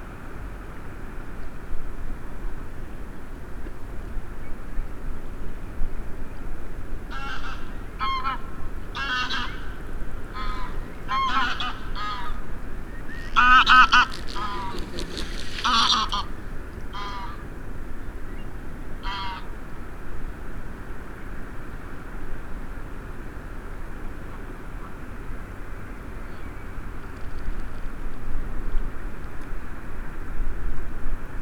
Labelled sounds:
Greylag Goose (Anser anser)